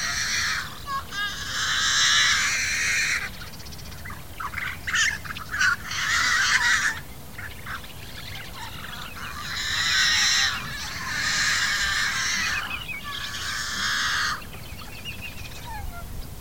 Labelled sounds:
Yellow-headed Blackbird (Xanthocephalus xanthocephalus)
- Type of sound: song